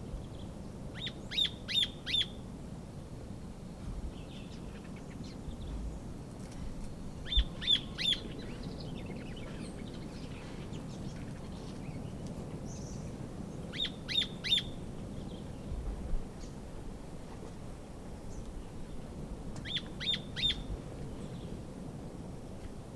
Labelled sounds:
Orange-eyed Thornbird (Phacellodomus erythrophthalmus)
- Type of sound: Song